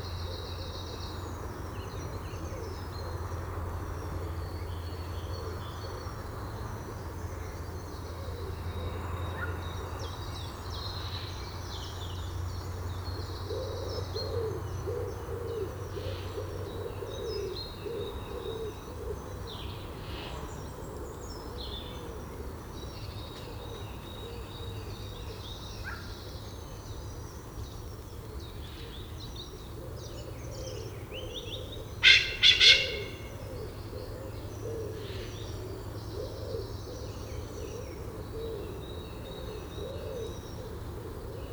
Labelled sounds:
Lady Amherst's Pheasant (Chrysolophus amherstiae)
- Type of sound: call